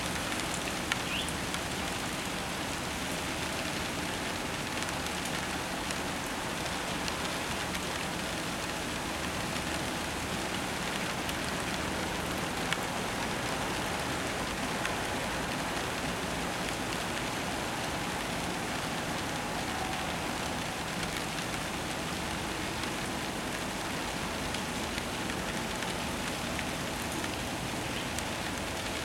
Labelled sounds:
Spotted Redshank (Tringa erythropus)
- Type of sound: nocturnal flight call
- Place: Dunkerque, Nord, Hauts-de-France, France
- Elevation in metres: 10
- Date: 2022-10-15 01:16